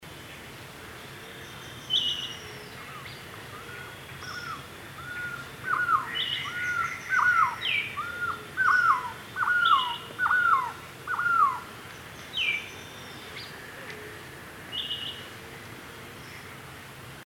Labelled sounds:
White-tipped Quetzal (Pharomachrus fulgidus)
- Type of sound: song
- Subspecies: festatus
- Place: Magdalena: San Lorenzo ridge, Sierra Nevada de Santa Marta, Colombia
- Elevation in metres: 1950
- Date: 2007-02-02 06:00
- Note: Humid forest. Krabbe (2008) cut 1. Tape reference: A 413